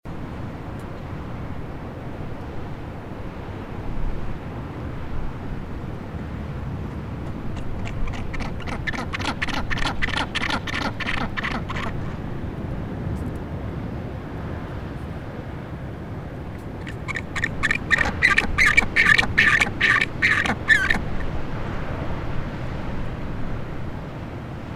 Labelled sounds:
Southern Rockhopper Penguin (Eudyptes chrysocome)
- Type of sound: call
- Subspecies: chrysocome
- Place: Isla Pinguino, Puerto Deseado, Santa Cruz, Argentina
- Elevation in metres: 30
- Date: 2010-12-05 10:00
- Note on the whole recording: Nesting